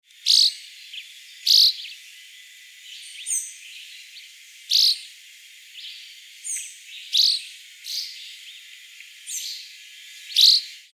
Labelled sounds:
Southern Rough-winged Swallow (Stelgidopteryx ruficollis)
- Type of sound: call
- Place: Panama Gamboa, Colon province, Panama
- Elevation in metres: 80